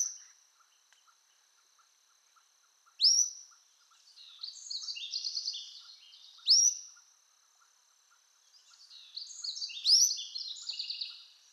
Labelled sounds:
Cordilleran Flycatcher (Empidonax occidentalis)
- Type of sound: call